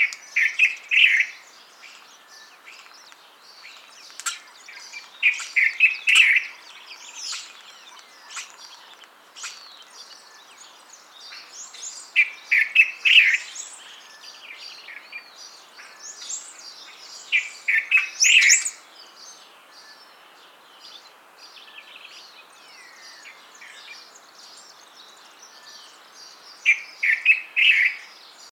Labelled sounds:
Cape Bulbul (Pycnonotus capensis)
- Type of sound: song